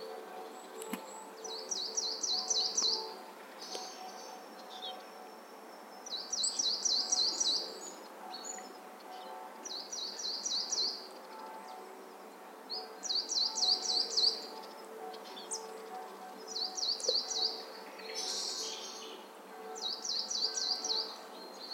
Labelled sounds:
Coal Tit (Periparus ater)
- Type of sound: song